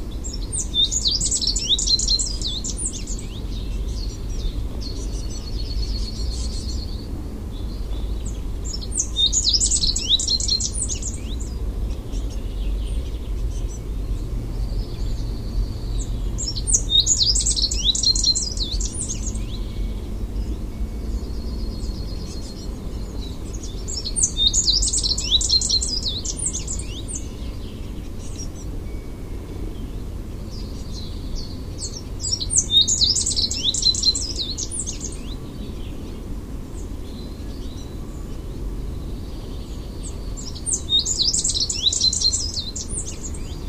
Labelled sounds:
Rock Bunting (Emberiza cia)
- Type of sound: song